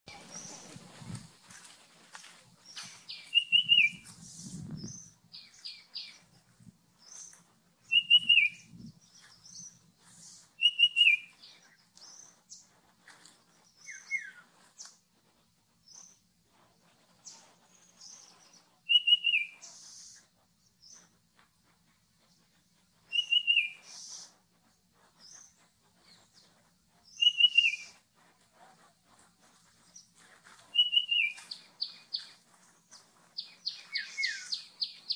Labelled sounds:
Common Iora (Aegithina tiphia)
- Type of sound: call
- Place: Awala, Banaskantha, Gujarat, India
- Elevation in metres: 220
- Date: 2018-08-05 11:30